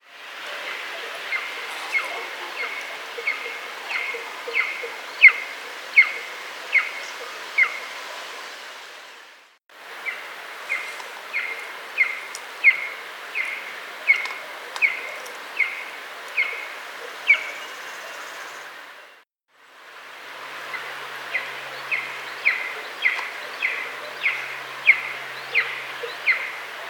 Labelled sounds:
Golden Eagle (Aquila chrysaetos)
- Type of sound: begging call, call
- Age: juvenile
- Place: Kanton Solothurn, Switzerland
- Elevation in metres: 1000
- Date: 2017-08-19 17:30